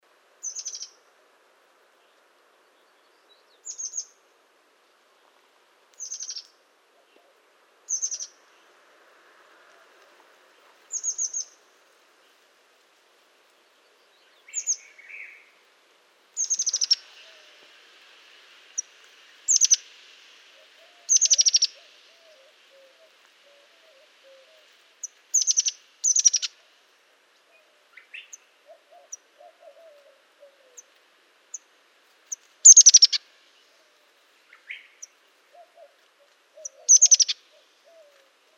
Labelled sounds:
Bridled Titmouse (Baeolophus wollweberi)
- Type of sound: call
- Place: Portal, Arizona, United States
- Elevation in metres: 1400
- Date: 2015-05-08 07:41
- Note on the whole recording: calling while foraging low to medium through oaks and Arizona walnuts